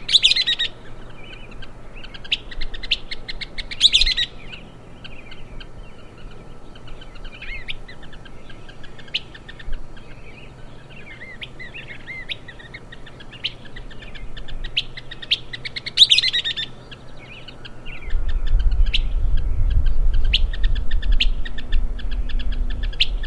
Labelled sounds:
Western Kingbird (Tyrannus verticalis)
- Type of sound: song